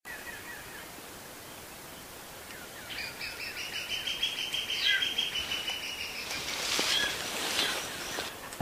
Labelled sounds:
Planalto Woodcreeper (Dendrocolaptes platyrostris)
- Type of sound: song
- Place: Alrededores de Paso Paiva, Uruguay
- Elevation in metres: 65
- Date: 2010-10-01